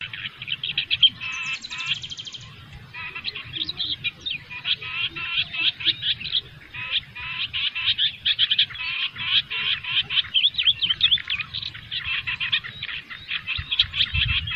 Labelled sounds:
Upcher's Warbler (Hippolais languida)
- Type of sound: call, song
- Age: adult
- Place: Mandegee farm, oloitoktok, Kenya
- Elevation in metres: 1500
- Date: 2020-01-13 17:15